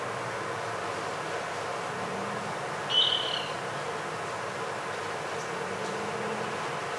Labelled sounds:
Water Rail (Rallus aquaticus)
- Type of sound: nocturnal flight call
- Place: Montpellier, Hérault, Occitanie, France
- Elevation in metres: 40
- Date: 2023-03-25 00:15